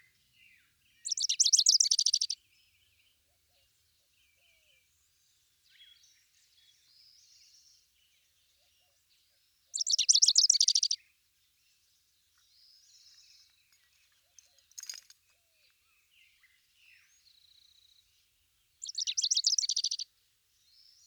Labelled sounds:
Rufous-crowned Sparrow (Aimophila ruficeps)
- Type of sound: song